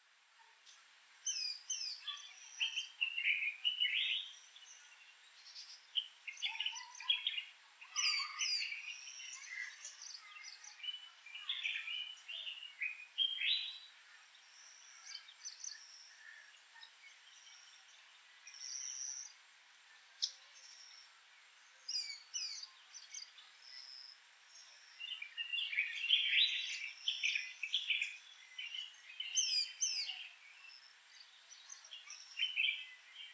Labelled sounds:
Shikra (Accipiter badius)
- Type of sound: call
- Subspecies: sphenurus
- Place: II Plateaux, Abidjan, Ivory Coast
- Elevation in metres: 70
- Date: 2017-04-09 17:30